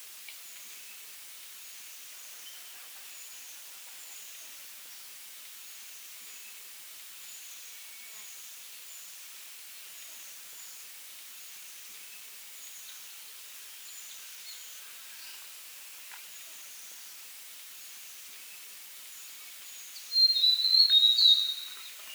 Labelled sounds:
Uganda Woodland Warbler (Phylloscopus budongoensis)
- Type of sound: song